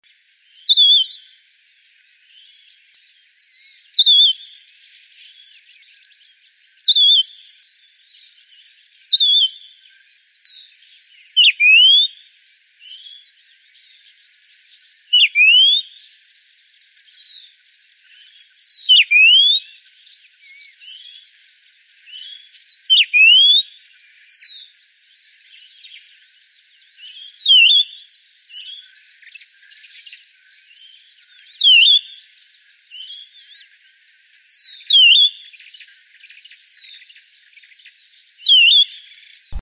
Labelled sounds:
Yellow-throated Longclaw (Macronyx croceus)
- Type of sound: song
- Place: Bugungu Airstrip, Murchinson Falls National Park, Uganda
- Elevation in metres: 800
- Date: 2011-07-07 08:18
- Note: Calling from top of 4m tall tree in open woodland